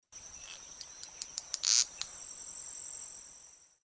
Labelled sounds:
Wren-like Rushbird (Phleocryptes melanops)
- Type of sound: call
- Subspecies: melanops
- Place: Estancia La Verdosa (San Enrique), Partido de 25 de Mayo, Buenos Aires, Argentina., Argentina
- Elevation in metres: 50
- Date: 2001-10-20